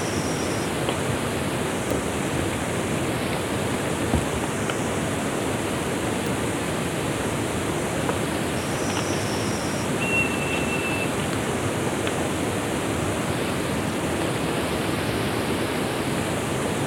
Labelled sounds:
Paramo Seedeater (Catamenia homochroa)
- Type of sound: song